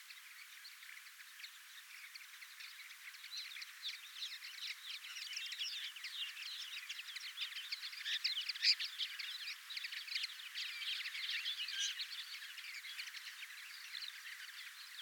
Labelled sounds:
Common Linnet (Linaria cannabina)
- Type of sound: flight call
- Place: Hoegaarden, Vlaams-Brabant, Vlaanderen, Belgium
- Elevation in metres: 90
- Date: 2020-10-23 17:00